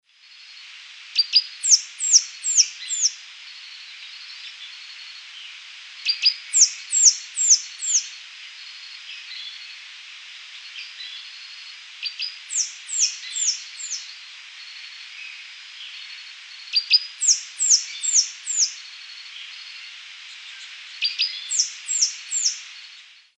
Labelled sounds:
Saffron-billed Sparrow (Arremon flavirostris)
- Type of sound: song
- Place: Monte San Miguel, Isla Yacyreta, -27.25, -56.43, Paraguay
- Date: 2001-08-25 09:30
- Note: Bird singing in forest undergrowth with bromeliads